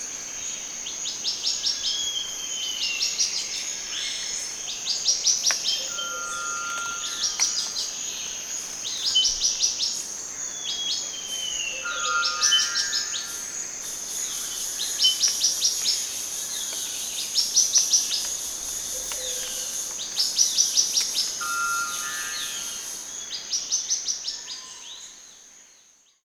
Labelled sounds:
Plain Xenops (Xenops minutus)
- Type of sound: song